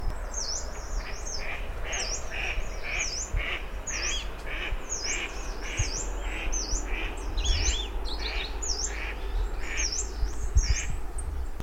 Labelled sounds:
Eastern Spot-billed Duck (Anas zonorhyncha)
- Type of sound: call
- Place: Gunsan, Jeollabuk-do, South Korea
- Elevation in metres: 0
- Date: 2020-05-08 06:00